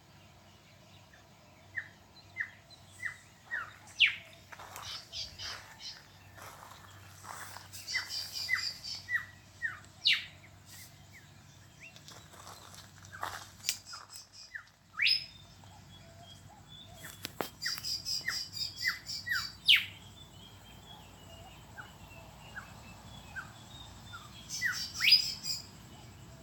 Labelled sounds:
Mangrove Golden Whistler (Pachycephala melanura)
- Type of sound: dawn song